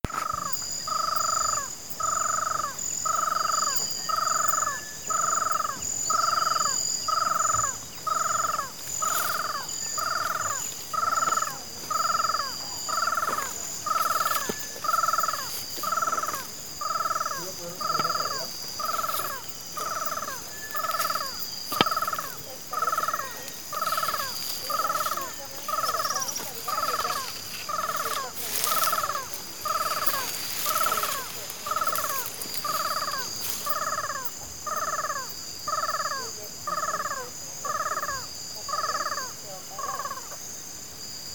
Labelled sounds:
Ash-throated Crake (Mustelirallus albicollis)
- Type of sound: song
- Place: Laguna el peregrino, Caqueta, Colombia
- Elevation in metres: 160
- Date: 2018-12-17 18:11